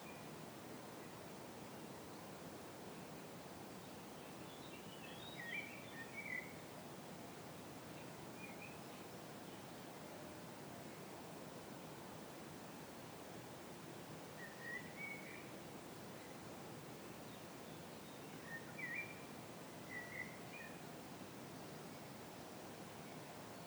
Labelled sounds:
Common Blackbird (Turdus merula)
- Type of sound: song